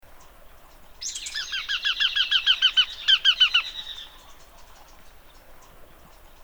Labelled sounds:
Silvery-throated Spinetail (Synallaxis subpudica)
- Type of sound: song
- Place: Parque Nacional Natural Chingaza, Cundinamarca, Colombia
- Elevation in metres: 3000
- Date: 2011-06-06 06:40